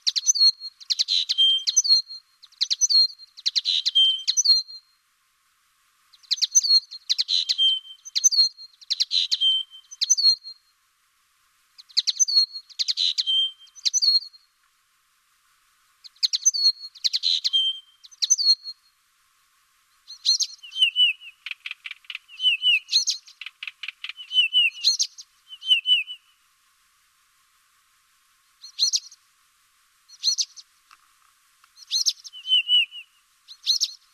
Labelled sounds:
Blyth's Reed Warbler (Acrocephalus dumetorum)
- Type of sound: song